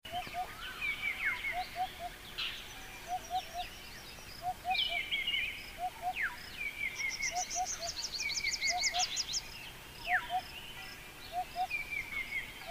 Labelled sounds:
Eurasian Hoopoe (Upupa epops)
- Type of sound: song
- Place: Western Siem Pang area 2, Cambodia
- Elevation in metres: 70
- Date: 2011-02-16 08:10